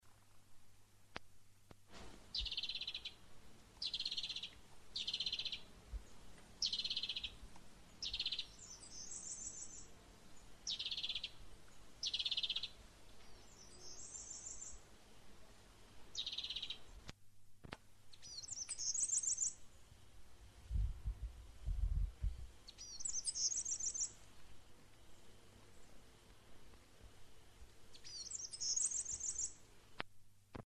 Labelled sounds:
Mountain Wren (Troglodytes solstitialis)
- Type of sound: call
- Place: below Abra Patricia, Peru
- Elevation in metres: 2150
- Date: 2006-06-02 09:00